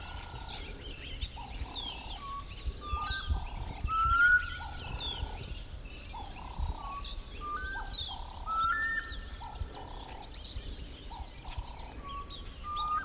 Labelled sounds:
Black Cuckoo (Cuculus clamosus)
- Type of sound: call
- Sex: male
- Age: adult
- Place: Holhoek lodge area, Paul Roux, Free State, South Africa
- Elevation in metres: 1700
- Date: 2023-11-16 12:00